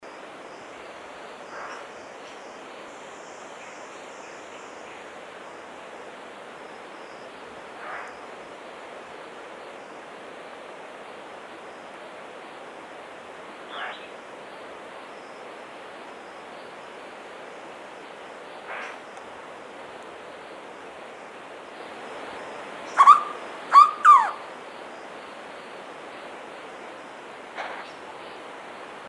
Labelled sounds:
Hooded Berryeater (Carpornis cucullata)
- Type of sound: call, song, aggressive call
- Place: Rio Taquari, Parati, Rio de Janeiro, Brazil
- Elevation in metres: 635
- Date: 1997-11-01 8:25